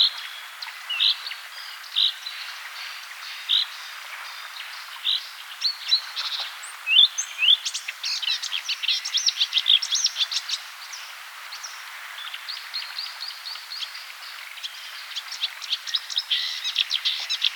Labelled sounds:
Marsh Warbler (Acrocephalus palustris)
- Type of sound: song